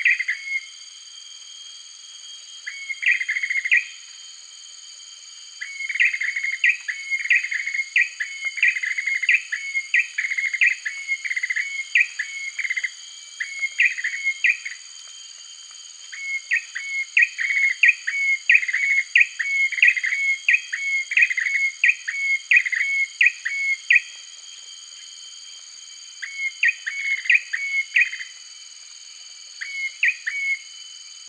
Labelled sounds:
Rufous-tailed Tailorbird (Orthotomus sericeus)
- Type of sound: song